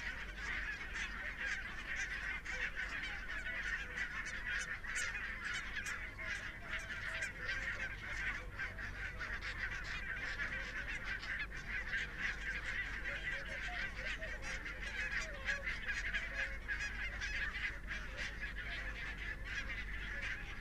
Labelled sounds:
Barnacle Goose (Branta leucopsis)